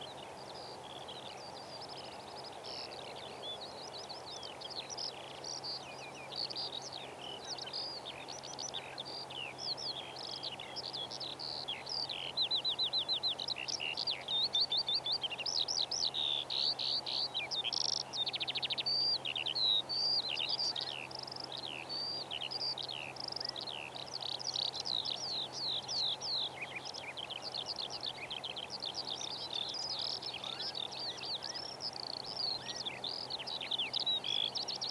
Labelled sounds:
Eurasian Skylark (Alauda arvensis)
- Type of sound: song